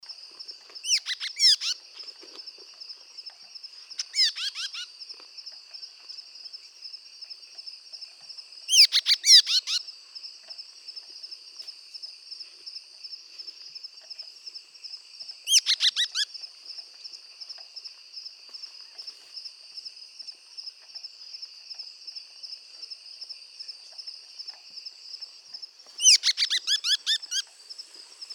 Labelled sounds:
Bar-winged Weaver (Ploceus angolensis)
- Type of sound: song
- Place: Mutinondo Wilderness, Northern Province, Zambia
- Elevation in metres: 1500
- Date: 2021-12-20